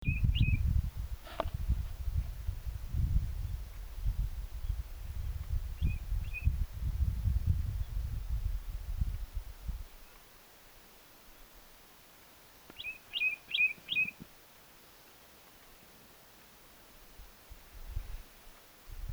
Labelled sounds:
Ashy Tit (Melaniparus cinerascens)
- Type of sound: call
- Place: Koegrabie rd, Groblerhoop, Northern Cape, South Africa
- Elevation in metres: 950
- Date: 2019-02-20 08:30